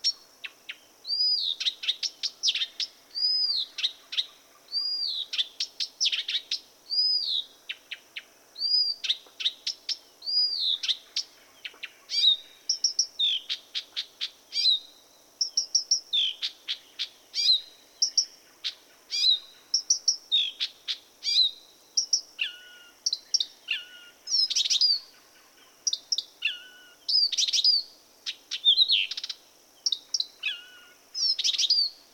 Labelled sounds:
Blyth's Reed Warbler (Acrocephalus dumetorum)